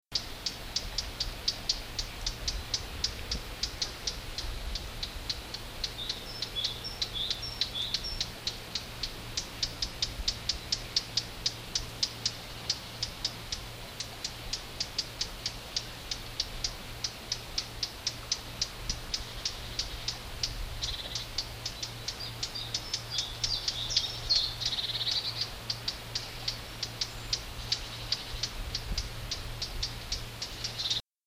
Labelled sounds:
Eurasian Blackcap (Sylvia atricapilla)
- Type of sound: Running water near the trail, alarm call
- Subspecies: atricapilla
- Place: Biscarrosse, Landes forest, Aquitaine, France
- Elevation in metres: 20
- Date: 2013-05-06 15:30
- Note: Calls coming from small willow trees on the trail side near a lake